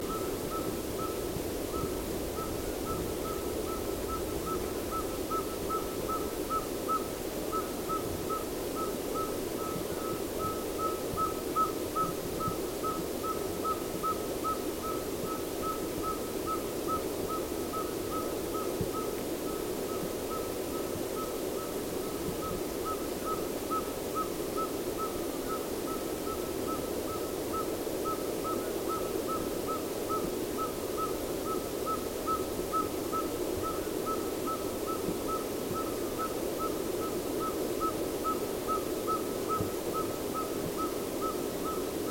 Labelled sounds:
Northern Saw-whet Owl (Aegolius acadicus)
- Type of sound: song
- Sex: male
- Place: Angeles Crest Highway mile 60.7, San Gabriel Mountains, Los Angeles County, California, United States
- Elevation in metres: 2100
- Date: 2017-04-21 20:23
- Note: Recorded on a north-facing slope with Jeffrey pine, sugar pine, white fir, and incense cedar. Equipment: Sony PCM-M10, Sennheiser ME62, and a Telinga 22 inch parabola